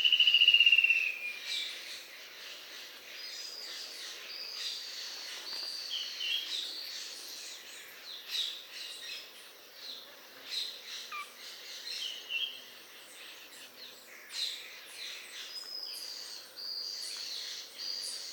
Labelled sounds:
Spot-backed Antshrike (Hypoedaleus guttatus)
- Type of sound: song